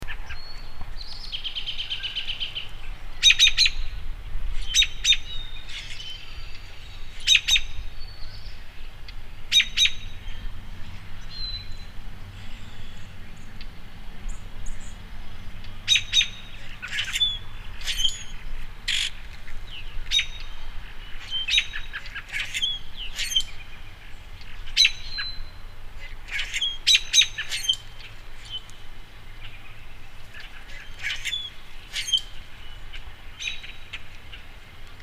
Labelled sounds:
American Robin (Turdus migratorius)
- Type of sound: call
- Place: Humboldt, SK, Canada
- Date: 2013-05-04 10:09